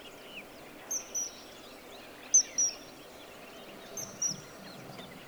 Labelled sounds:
Common Kingfisher (Alcedo atthis)
- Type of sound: call
- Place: Ribera d'Ebre (near Flix), Tarragona, Catalonia, Spain
- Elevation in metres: 40
- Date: 2021-02-24 17:30